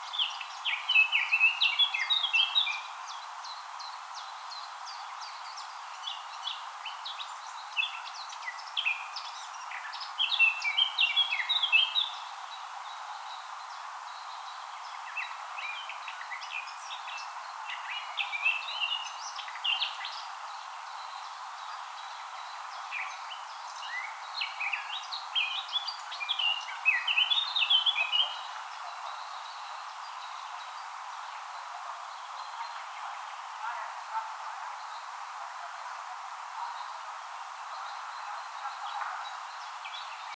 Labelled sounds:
Eurasian Blackcap (Sylvia atricapilla)
- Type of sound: song